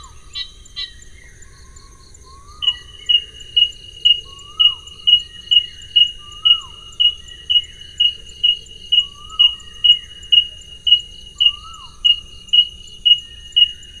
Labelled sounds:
Greater Racket-tailed Drongo (Dicrurus paradiseus)
- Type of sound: call